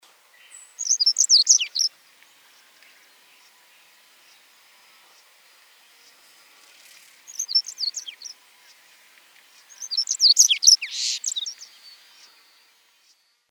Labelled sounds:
Hellmayr's Pipit (Anthus hellmayri)
- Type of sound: Song while displaying
- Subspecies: brasilianus
- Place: Road to Pedra do Baú, Campos do Jordão, SP, Brazil
- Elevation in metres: 1400
- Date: 2002-04-03 08:42
- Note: On a small bush on a grassy hillside at the edge of montane forest. Song while perched and then during short display flight